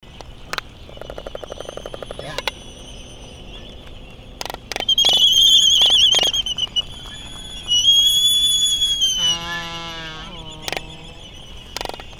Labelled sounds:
Laysan Albatross (Phoebastria immutabilis)
- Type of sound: call, song
- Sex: female, male
- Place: Sand Island Midway Atoll, United States
- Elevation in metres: 10
- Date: 2012-03-12 06:15
- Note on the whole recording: Laysan albatross pair dancing ... open mic